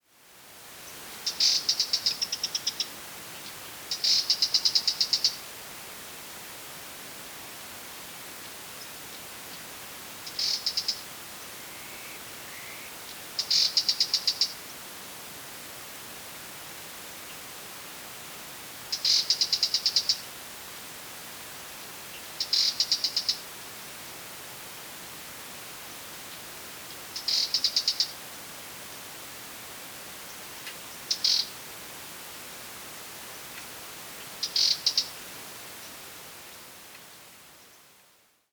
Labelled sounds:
Sardinian Warbler (Curruca melanocephala)
- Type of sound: call
- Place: Tanoeiro, Castro Marim, Faro, Portugal
- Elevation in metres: 80
- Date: 2020-09-09 19:00